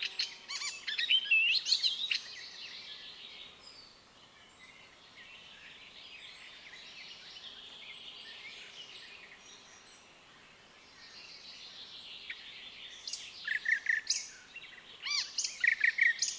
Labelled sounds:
Icterine Warbler (Hippolais icterina)
- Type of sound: song